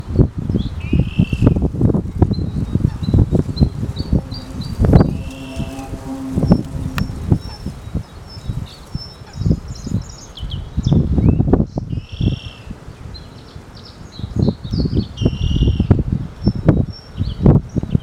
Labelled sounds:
Bluethroat (Luscinia svecica)
- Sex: male
- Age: adult
- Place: Osterholz (near Ritterhude), Niedersachsen, Germany
- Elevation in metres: 0
- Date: 2021-03-29 08:30